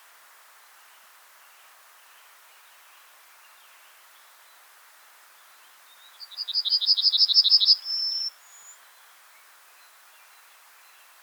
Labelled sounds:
Yellowhammer (Emberiza citrinella)
- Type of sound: song